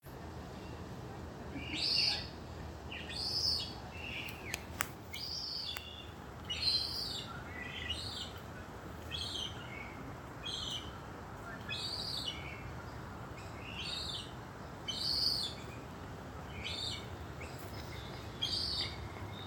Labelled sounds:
Australian White Ibis (Threskiornis molucca)
- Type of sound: begging call
- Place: Brisbane City Botanic Gardens (near Brisbane City), Brisbane City, Queensland, Australia
- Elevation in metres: 10
- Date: 2019-09-17 15:30
- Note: bird high up (15 m) in nest, attended by adults; recording modified to remove background noise